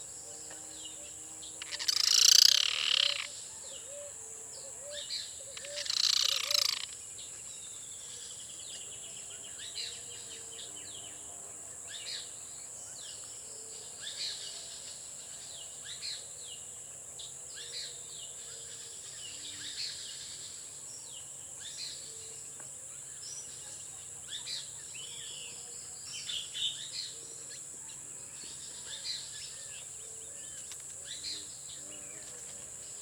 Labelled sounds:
Yellow-chinned Spinetail (Certhiaxis cinnamomeus)
- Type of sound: song
- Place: El Guayabo, Piedras, Tolima, Colombia
- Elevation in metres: 600
- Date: 2020-12-13 8:15